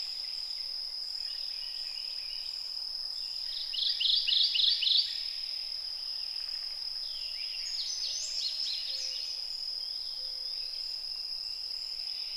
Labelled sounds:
Kentucky Warbler (Geothlypis formosa)
- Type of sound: song